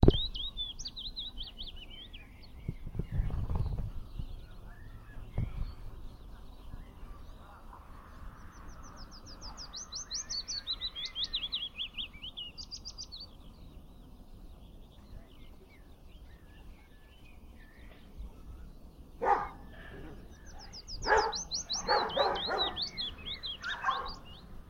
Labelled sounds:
Willow Warbler (Phylloscopus trochilus)
- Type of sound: song
- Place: Bamberg, Oberfranken, Bayern, Germany
- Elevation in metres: 280
- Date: 2016-06-04 12:00
- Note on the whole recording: presumed mixed singer Willow Warbler x Siberian Chiffchaff, present second year in a row; unlike in the first year there are at least two individuals with this "mixed song", which both also sing more strophes typical for Willow. in this recording the first strophes are rather typical, however when the dog begins to bark the bird changes to the "mixed" strophes